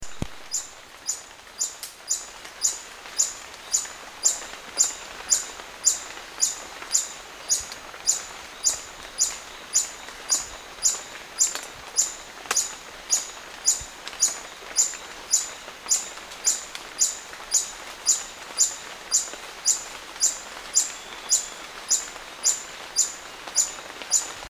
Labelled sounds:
White-bearded Hermit (Phaethornis hispidus)
- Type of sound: song
- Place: ExploNapo, Peru
- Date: 2010-10-04